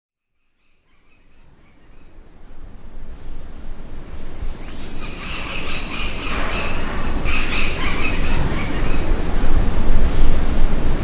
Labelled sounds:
Golden-tailed Parrotlet (Touit surdus)
- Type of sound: call
- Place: Itacaré, Bahia state, Brazil
- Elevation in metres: 10
- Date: 2011-11-20 08:40
- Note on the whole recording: a group calling on the canopy (ca. 25 m); secondary forest